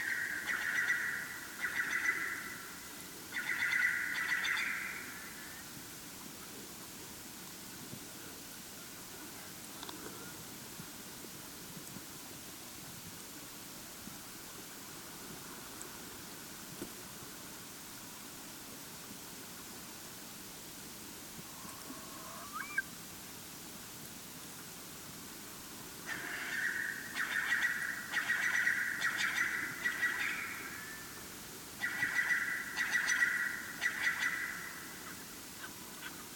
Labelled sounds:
Eurasian Curlew (Numenius arquata)
- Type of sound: alarm call